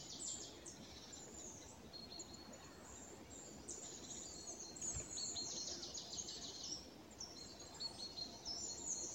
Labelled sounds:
Short-toed Treecreeper (Certhia brachydactyla)
- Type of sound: call, srri call
- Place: Darda, Općina Darda, Osijek-Baranja County, Croatia
- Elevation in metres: 90
- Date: 2022-02-10 10:00